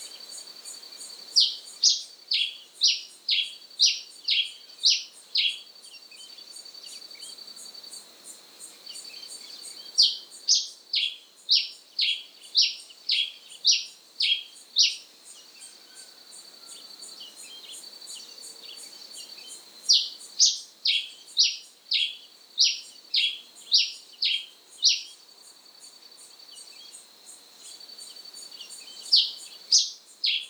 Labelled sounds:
Red Pileated Finch (Coryphospingus cucullatus)
- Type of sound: dawn song